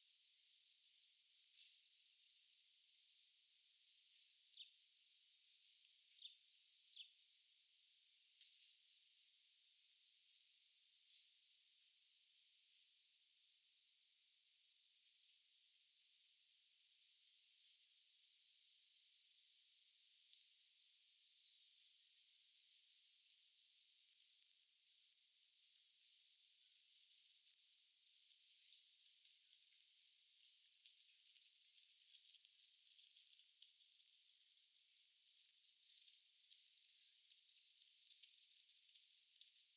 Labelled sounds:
White-crested Tyrannulet (Serpophaga subcristata)
- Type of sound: song